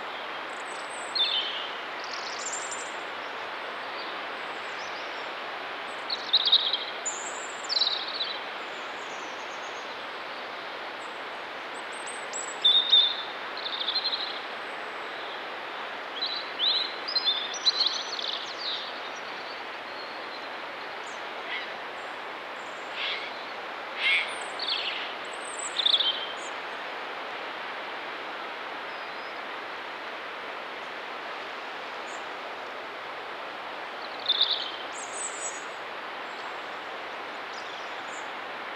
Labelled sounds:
European Robin (Erithacus rubecula)
- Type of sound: song